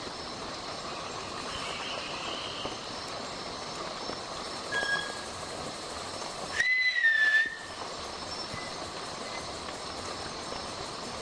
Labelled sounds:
Solomons Frogmouth (Rigidipenna inexpectata)